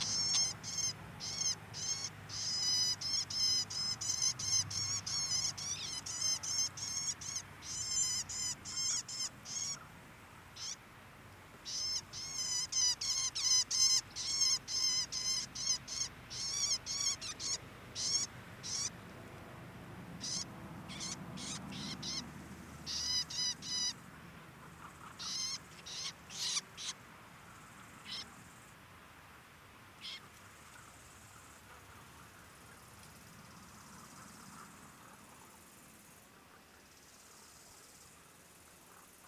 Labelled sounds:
Red-backed Shrike (Lanius collurio)